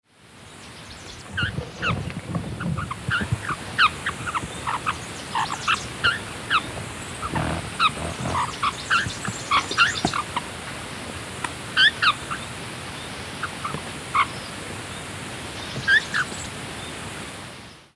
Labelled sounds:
Red-faced Parrot (Hapalopsittaca pyrrhops)
- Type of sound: alarm call, call, feeding calls, alarm calls
- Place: Morona-Santiago: Páramo de Matanga, Ecuador
- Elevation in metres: 3100
- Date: 1996-02-09 7:30